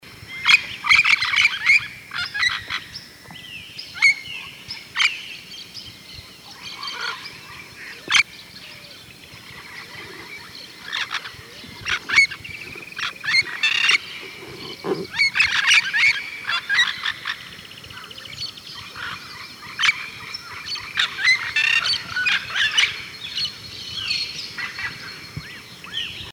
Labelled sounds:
Orange-winged Amazon (Amazona amazonica)
- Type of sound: flight call, flight calls
- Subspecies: amazonica
- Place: Sucumbíos: 'La Selva Jungle Lodge', n bank Río Napo, Ecuador
- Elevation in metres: 230
- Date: 1992-09-11 7:00